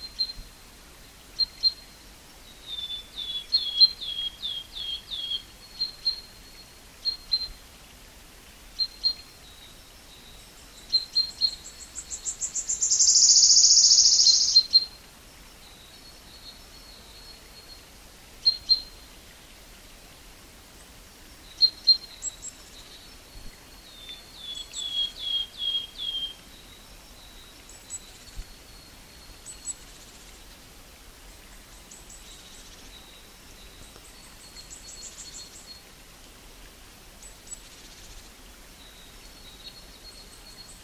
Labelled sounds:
Wood Warbler (Phylloscopus sibilatrix)